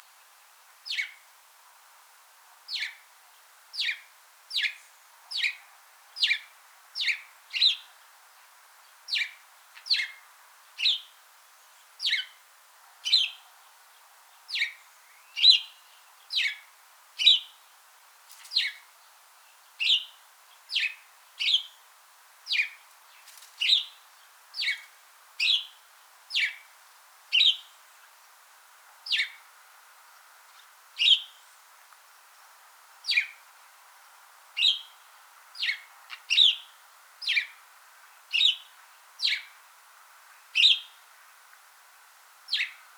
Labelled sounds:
House Sparrow (Passer domesticus)
- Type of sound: call
- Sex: male
- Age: adult
- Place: Arrondissement Mechelen (near Bornem), Antwerpen, Vlaams Gewest, Belgium
- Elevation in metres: 10
- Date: 2024-01-12 14:00
- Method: in the hand
- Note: Calling from a hedge. distance around 2 meters. Bird flew away at the end of the recording. Normalised and high-pass filter at 1200 Hz